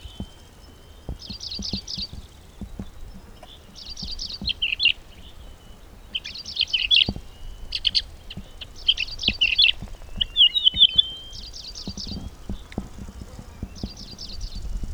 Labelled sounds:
Large-billed Lark (Galerida magnirostris)